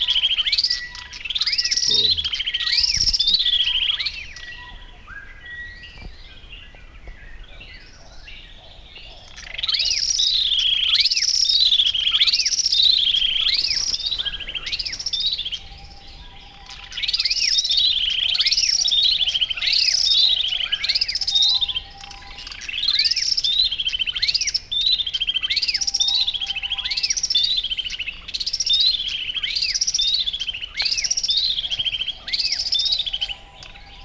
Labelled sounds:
Hunter's Cisticola (Cisticola hunteri)
- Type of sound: masl approx song